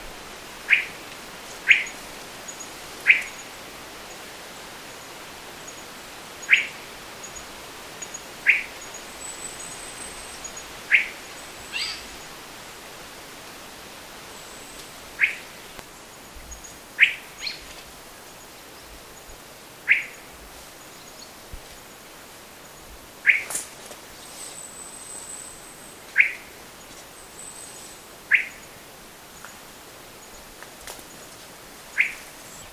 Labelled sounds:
Philippine Fairy-bluebird (Irena cyanogastra)
- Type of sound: call
- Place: Subic Bay, Bataan, Central Luzon, Philippines
- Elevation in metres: 160
- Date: 2016-02-20 10:00